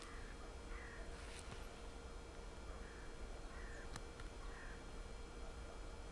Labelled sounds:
Hooded Crow (Corvus cornix)
- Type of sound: call
- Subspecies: cornix
- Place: Gmina Kęty (near Kęty), Powiat oświęcimski, Małopolskie, Poland
- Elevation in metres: 280
- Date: 2021-12-23 12:40